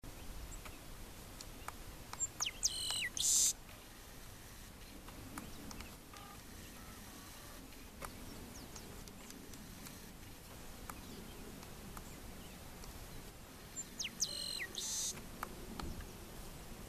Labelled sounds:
Peruvian Meadowlark (Leistes bellicosus)
- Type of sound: song
- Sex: male
- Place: Imbabura, Ecuador
- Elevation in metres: 2130
- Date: 2017-12-28 09:30
- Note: Song from a perch